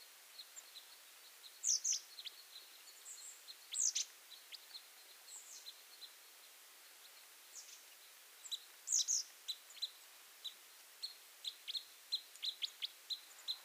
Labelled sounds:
Red Crossbill (Loxia curvirostra)